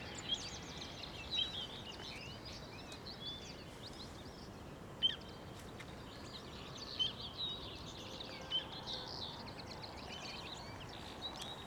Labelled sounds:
Little Ringed Plover (Charadrius dubius)
- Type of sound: flight call
- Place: Wijk bij Duurstede, Wijk bij Duurstede, Utrecht, Netherlands
- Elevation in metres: 4
- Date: 2020-04-17 8:32
- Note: Flight call. Bird at a possible breeding location. Olympus LS12 with 2 Primo EM172 mics